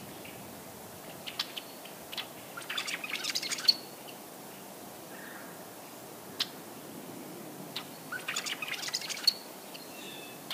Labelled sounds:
Rusty Blackbird (Euphagus carolinus)